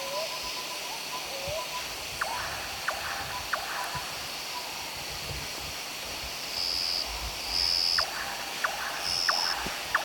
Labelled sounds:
Brown Hawk-Owl (Ninox scutulata)
- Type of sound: call